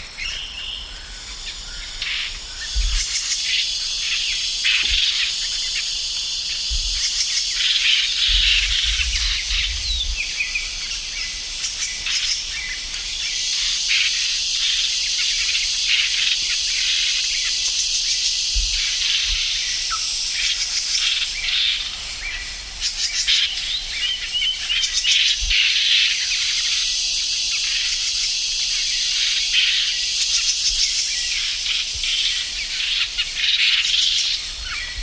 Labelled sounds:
Grey-cheeked Tit-Babbler (Mixornis flavicollis)